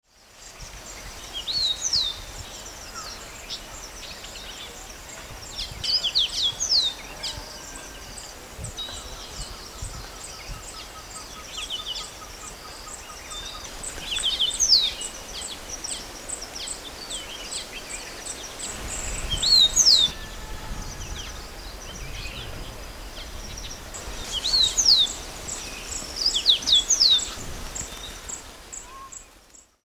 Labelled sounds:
Yellow-fronted Canary (Crithagra mozambica)
- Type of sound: song
- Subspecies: mozambica
- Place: Msambweni, Kenya
- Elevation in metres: 20
- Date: 2012-02-12 07:30
- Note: Cut edited to remove obscured phrases